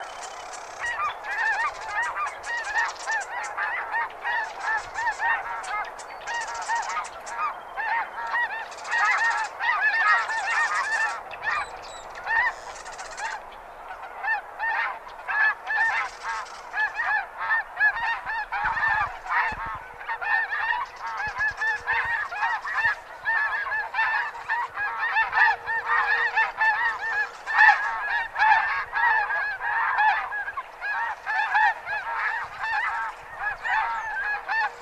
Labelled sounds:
Snow Goose (Anser caerulescens)